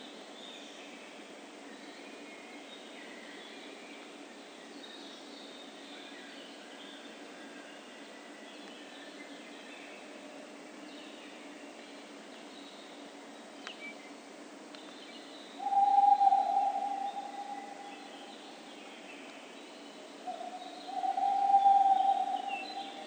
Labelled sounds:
Tawny Owl (Strix aluco)
- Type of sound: song